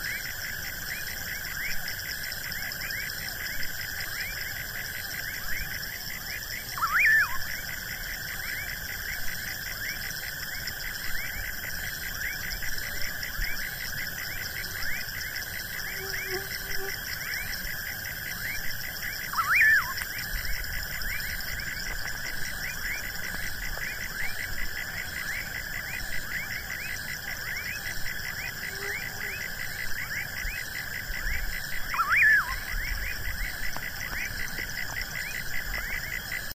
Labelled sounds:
Pauraque (Nyctidromus albicollis)
- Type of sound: song